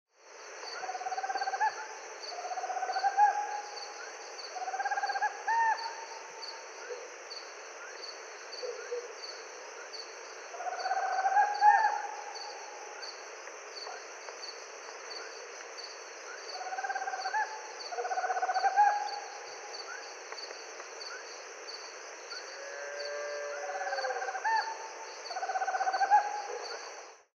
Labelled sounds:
Tropical Screech Owl (Megascops choliba)
- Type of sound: song
- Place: North-east of Taco Pozo, Chaco, Argentina
- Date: 2013-10-22 19:00